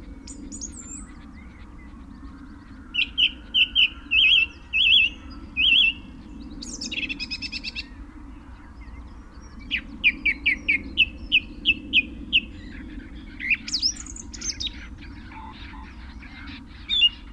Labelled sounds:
Song Thrush (Turdus philomelos)
- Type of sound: song